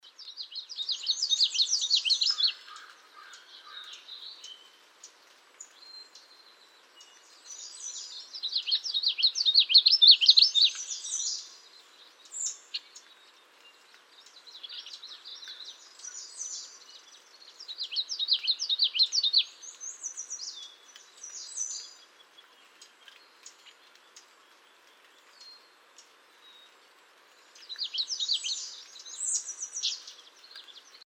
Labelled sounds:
Common Yellowthroat (Geothlypis trichas)
- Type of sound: call, song
- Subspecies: arizela
- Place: Stewart, British Columbia, Canada
- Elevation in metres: 20
- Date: 2014-06-23 09:21